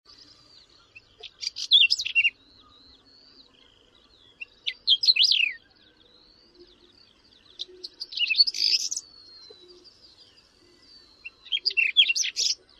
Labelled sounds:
Whinchat (Saxicola rubetra)
- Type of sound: song
- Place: Broddetorp, Västra Götaland County, Sweden
- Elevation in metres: 150
- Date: 2007-05-06 00:00